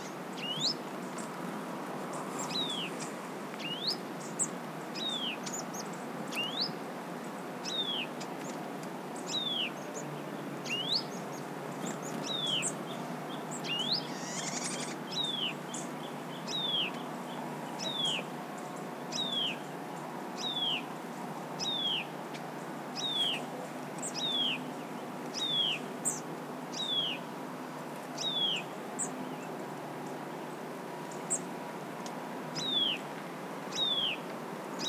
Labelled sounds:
Hutton's Vireo (Vireo huttoni)